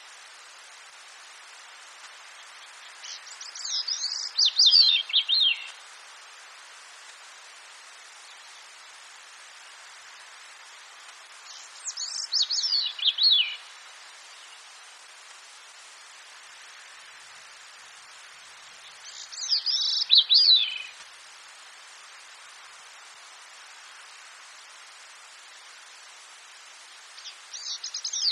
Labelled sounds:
Grey-cheeked Thrush (Catharus minimus)
- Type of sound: song